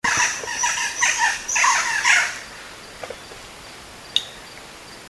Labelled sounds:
Crimson-crested Woodpecker (Campephilus melanoleucos)
- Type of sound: call
- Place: Cristalino Jungle Lodge-Francisco Trail, Alta Floresta, State of Mato Grosso, Brazil
- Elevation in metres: 260
- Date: 2018-10-28 07:30